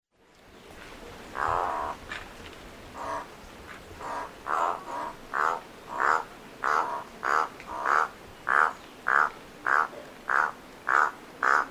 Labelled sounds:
White-throated Toucanet (Aulacorhynchus albivitta)
- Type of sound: call, song
- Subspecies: albivitta
- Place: Napo: 'Cabañas San Isidro', 1-2 km SW Cosanga, Ecuador
- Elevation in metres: 2000